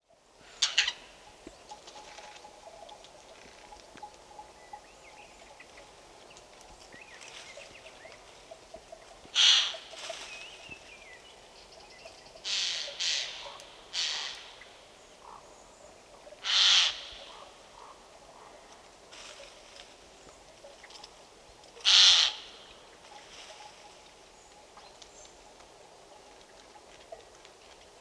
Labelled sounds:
Eurasian Jay (Garrulus glandarius)
- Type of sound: call, mimicry/imitation
- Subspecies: anatoliae
- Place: Sanlica köyü, Mersin, Turkey
- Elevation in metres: 900
- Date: 2020-12-18 09:20
- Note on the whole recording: With mimicry of Strix aluco and Buteo buteo . High-pass filtered (1000Hz, 6dB). r-05 + pro-mini